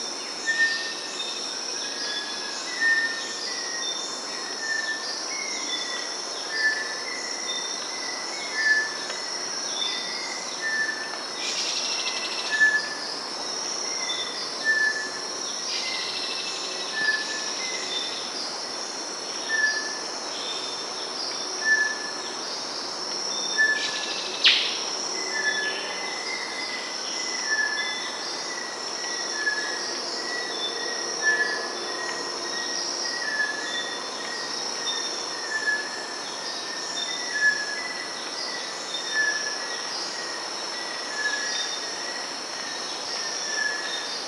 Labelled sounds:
Maroon-breasted Philentoma (Philentoma velata)
- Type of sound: call
- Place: Andulau Forest Reserve, Belait, Brunei
- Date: 2021-05-20 09:21